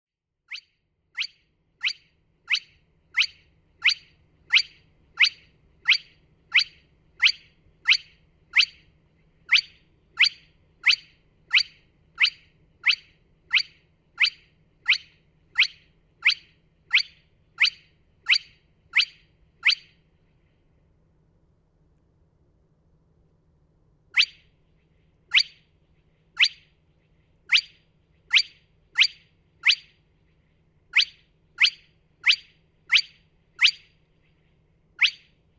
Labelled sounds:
Spotted Crake (Porzana porzana)
- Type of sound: song
- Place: Uppsala, Uppsala län, Sweden
- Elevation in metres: 10
- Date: 2018-06-14 00:05